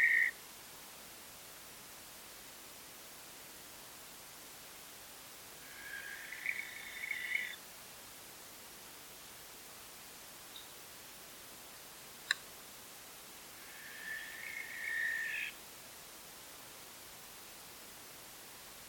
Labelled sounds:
Western Barn Owl (Tyto alba)